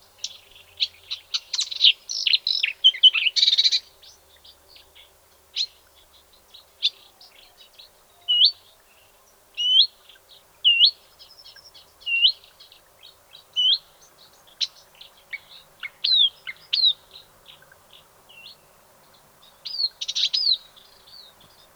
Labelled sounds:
Marsh Warbler (Acrocephalus palustris)
- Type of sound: song